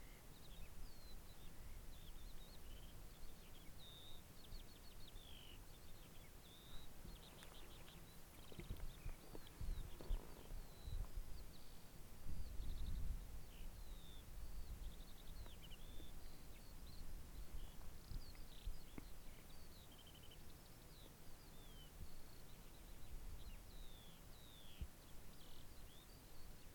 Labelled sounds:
Eurasian Skylark (Alauda arvensis)
- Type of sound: song